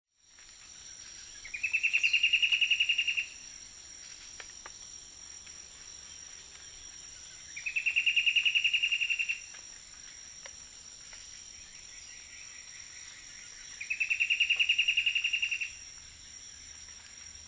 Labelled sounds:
Dusky Antbird (Cercomacroides tyrannina)
- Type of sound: song
- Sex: male
- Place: La Selva Biological Station, Sarapiqui, Heredia, Costa Rica
- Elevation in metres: 60
- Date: 2017-07-18 05:43
- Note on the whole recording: Habitat: edge of tall rainforest